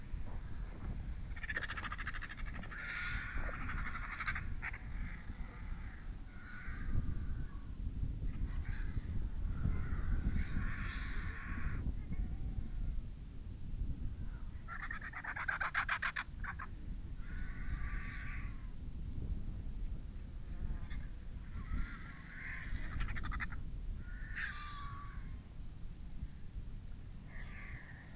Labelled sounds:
Griffon Vulture (Gyps fulvus)
- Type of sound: call
- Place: Arrondissement de Bayonne (near Lecumberry), Pyrénées-Atlantiques, Nouvelle-Aquitaine, France
- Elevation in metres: 1400
- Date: 2022-07-27 13:00
- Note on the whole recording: About 100 Griffon vultures were standing on the ground around a corpse of sheep but only about 20 were participating in the meal-battle with a lot a various calls